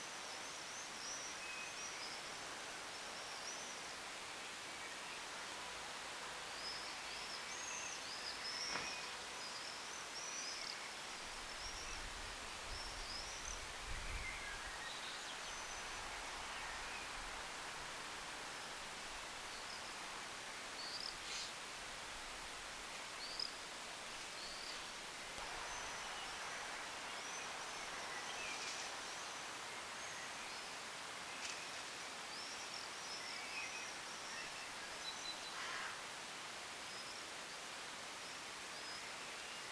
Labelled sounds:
Common Swift (Apus apus)